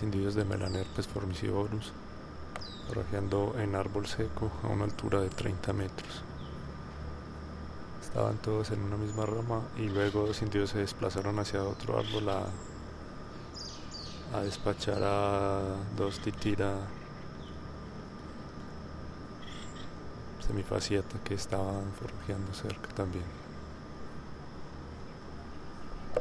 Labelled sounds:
Acorn Woodpecker (Melanerpes formicivorus)
- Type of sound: song